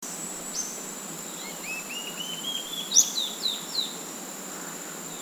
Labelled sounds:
Olivaceous Woodcreeper (Sittasomus griseicapillus)
- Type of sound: song
- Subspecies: amazonus
- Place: Purus River, Boca do Acre, State of Amazonas, Brazil
- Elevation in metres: 150
- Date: 2016-05-18 08:00
- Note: FCF01759 - Fonoteca Casa da Floresta